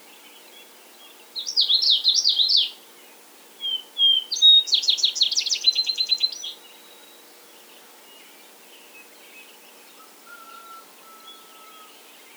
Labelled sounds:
Song Sparrow (Melospiza melodia)
- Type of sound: song